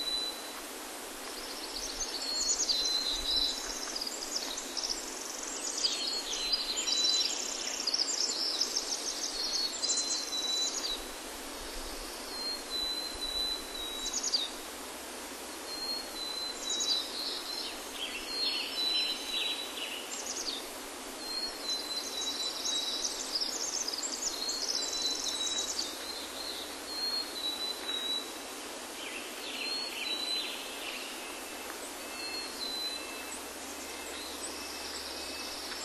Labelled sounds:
Mountain Chickadee (Poecile gambeli)